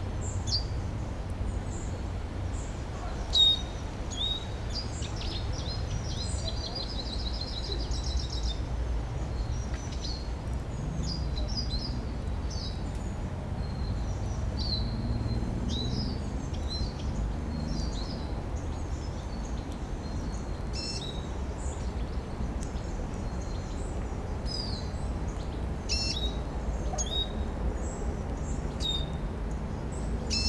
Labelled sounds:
Eurasian Siskin (Spinus spinus)